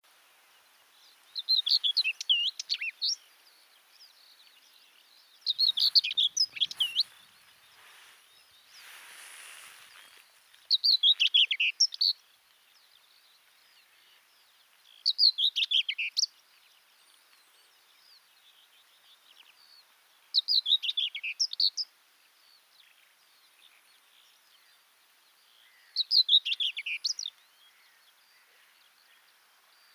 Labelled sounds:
Common Whitethroat (Curruca communis)
- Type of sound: song
- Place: Havelland (near Havelaue), Brandenburg, Germany
- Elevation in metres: 20
- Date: 2019-05-01 11:38